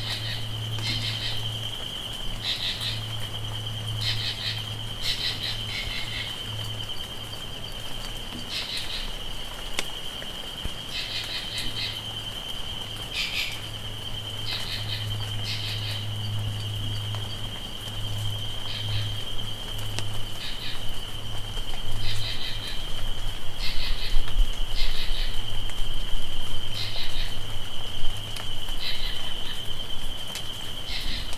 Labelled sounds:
Inca Jay (Cyanocorax yncas)
- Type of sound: song